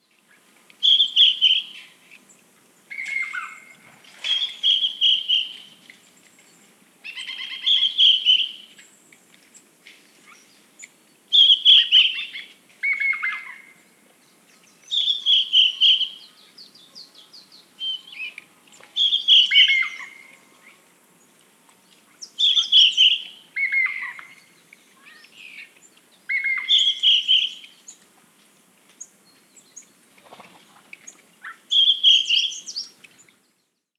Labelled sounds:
Himalayan Bluetail (Tarsiger rufilatus)
- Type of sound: song
- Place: near Mangengoth, Helambu region, Nepal
- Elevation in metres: 3300
- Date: 2015-03-16 08:30